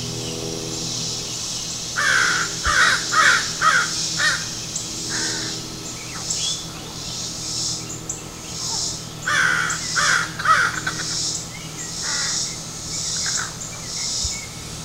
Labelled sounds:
American Crow (Corvus brachyrhynchos)
- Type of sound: call